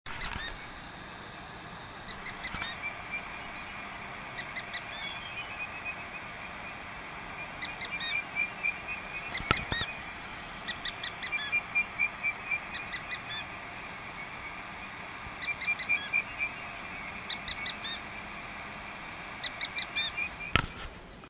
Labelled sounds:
Rusty-headed Spinetail (Synallaxis fuscorufa)
- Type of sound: song
- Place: El Dorado Lodge, Santa Marta, Magdalena, Colombia
- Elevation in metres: 1900
- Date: 2013-06-13 07:00